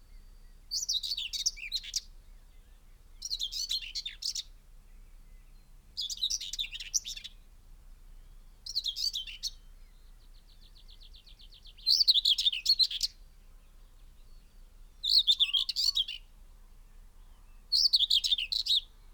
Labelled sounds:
Common Whitethroat (Curruca communis)
- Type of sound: song